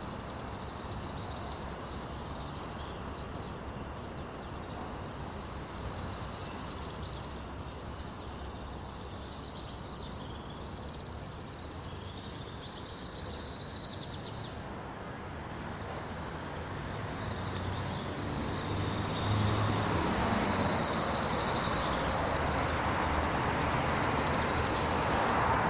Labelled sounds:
Alpine Swift (Tachymarptis melba)
- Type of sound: flight call